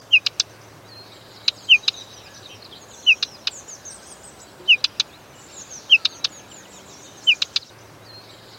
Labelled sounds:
Whinchat (Saxicola rubetra)
- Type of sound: alarm call
- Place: Mietoistenlahti, Mynämäki, Southwest Finland, Finland
- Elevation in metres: 0
- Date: 2011-06-22 07:00